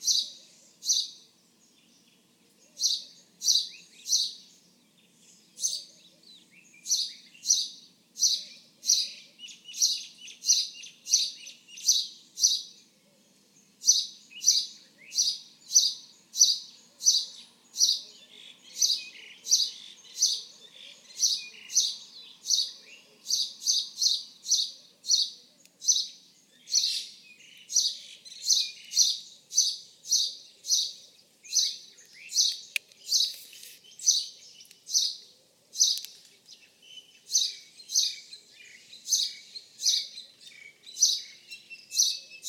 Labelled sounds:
House Sparrow (Passer domesticus)
- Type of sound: call